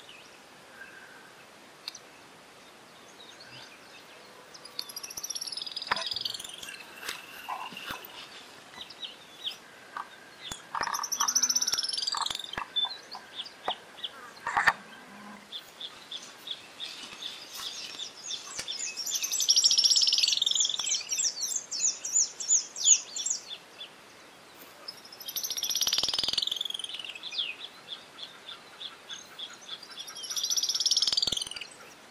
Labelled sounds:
Stripe-crowned Spinetail (Cranioleuca pyrrhophia)
- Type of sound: song